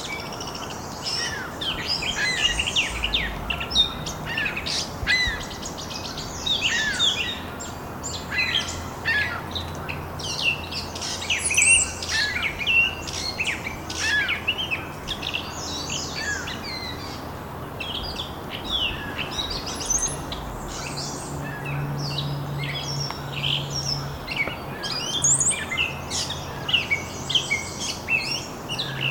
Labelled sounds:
Grey Catbird (Dumetella carolinensis)
- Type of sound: song